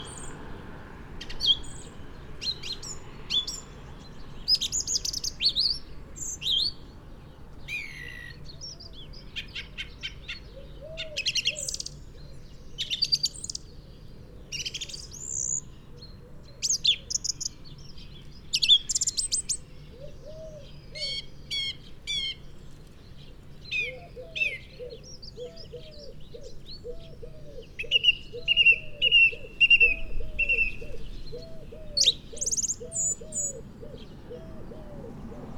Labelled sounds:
Song Thrush (Turdus philomelos)
- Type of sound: song
- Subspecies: clarkei
- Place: Ryedale District (near Helperthorpe), North Yorkshire, England, United Kingdom
- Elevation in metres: 80
- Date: 2021-02-19 06:52